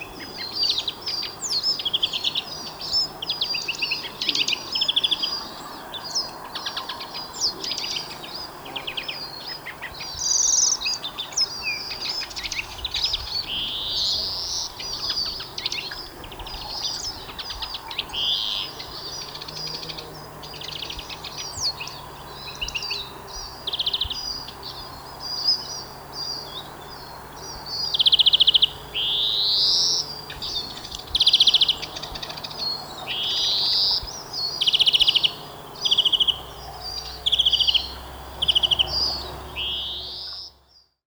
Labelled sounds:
European Greenfinch (Chloris chloris)
- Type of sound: song